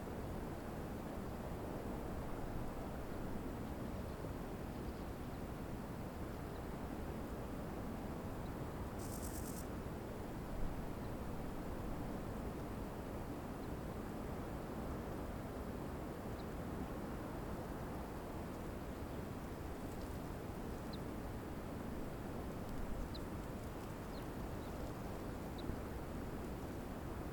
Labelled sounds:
Ortolan Bunting (Emberiza hortulana)
- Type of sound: flight call
- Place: Besh Barmag, Azerbaijan
- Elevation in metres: -10
- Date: 2018-09-29 08:00